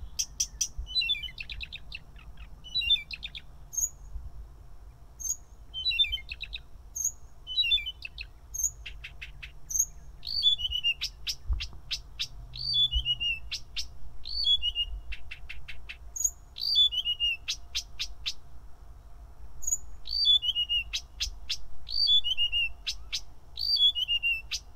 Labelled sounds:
Blyth's Reed Warbler (Acrocephalus dumetorum)